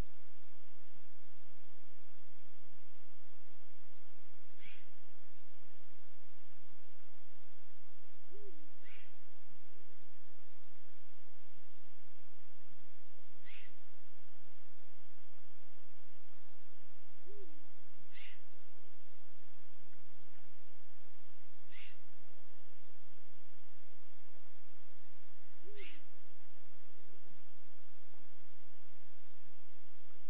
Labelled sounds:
Eurasian Eagle-Owl (Bubo bubo)